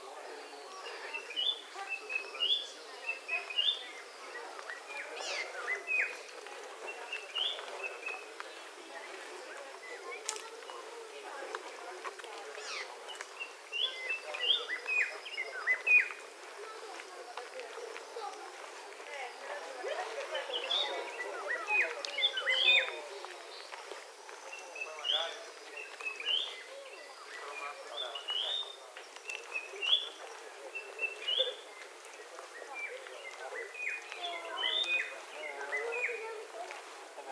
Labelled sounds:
White-browed Robin-Chat (Cossypha heuglini)
- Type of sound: song